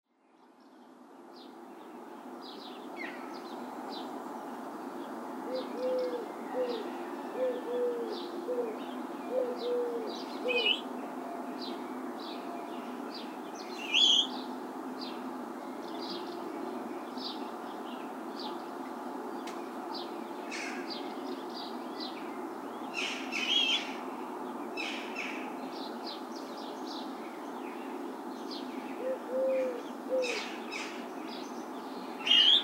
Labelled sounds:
Eurasian Collared Dove (Streptopelia decaocto)
- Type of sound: begging call
- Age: juvenile
- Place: Eemnes, Eemnes, Utrecht, Netherlands
- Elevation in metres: 6
- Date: 2019-06-24 05:00
- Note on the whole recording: Begging call of juvenile , made prior to fledging. Bird seen and heard making this whistling sound. I have never heard this sound before. The joung are mostly silent. Collared turtle doves are breeding on top of a nestbox on my balcony for several years. They nest a few meters from my stationary parabolic microphone for the recording of nocternal bird migration calls. Recorder: Sony PCM-M10 + 2x Primo EM-172 in 77cm parabolic dish. Highpass filtered for heavy traffic noise